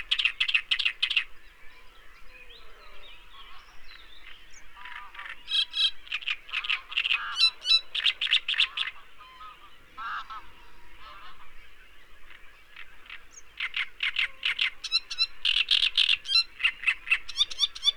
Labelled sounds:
Great Reed Warbler (Acrocephalus arundinaceus)
- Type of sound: song